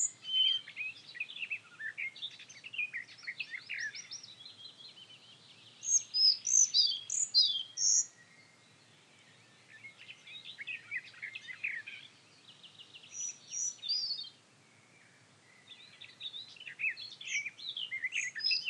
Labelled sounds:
Collared Flycatcher (Ficedula albicollis)
- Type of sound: song